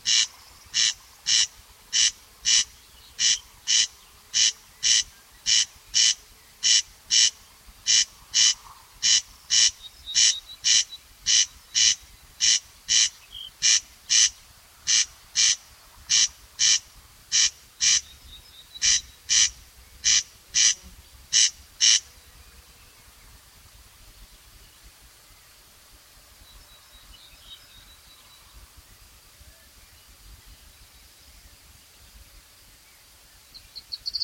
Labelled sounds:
Corn Crake (Crex crex)
- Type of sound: song